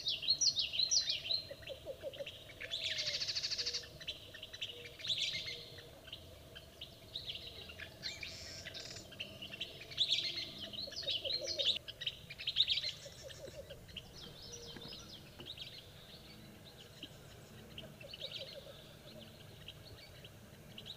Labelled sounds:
Least Bittern (Ixobrychus exilis)
- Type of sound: song